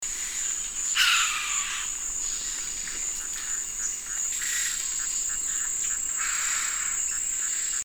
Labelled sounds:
Golden-green Woodpecker (Piculus chrysochloros)
- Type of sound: call
- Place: Yasuní Research Station, Parque Nacional Yasuní, Orellana, Ecuador
- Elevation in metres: 250
- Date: 2011-01-12 10:40
- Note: calls from a female bird; bird was off focus, hence the poor recording